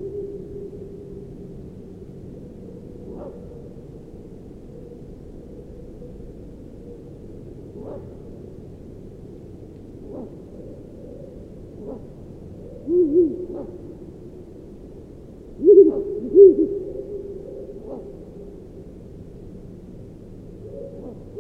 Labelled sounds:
Ural Owl (Strix uralensis)